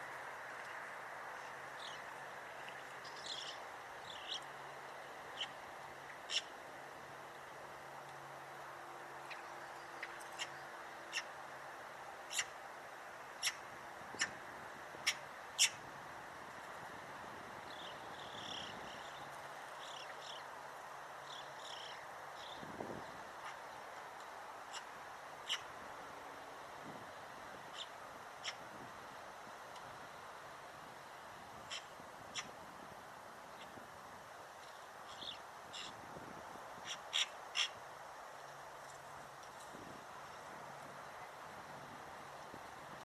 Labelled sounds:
Eurasian Magpie (Pica pica)
- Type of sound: imitating various sounds